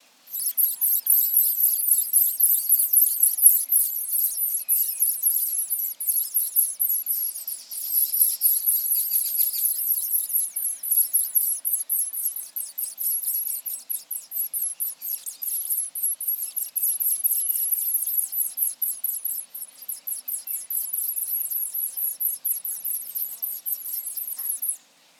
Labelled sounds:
Bananaquit (Coereba flaveola)
- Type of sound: begging call
- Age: nestling
- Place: Castries, St Lucia
- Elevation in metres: 20
- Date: 2005-07-12 15:00
- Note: feeding visit in nest